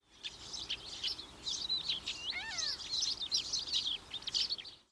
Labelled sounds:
Mediterranean Gull (Ichthyaetus melanocephalus)
- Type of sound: flight call
- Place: Arles, Bouches-du-Rhône, Provence-Alpes-Côte d'Azur, France
- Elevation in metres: 0
- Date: 2020-06-01 07:00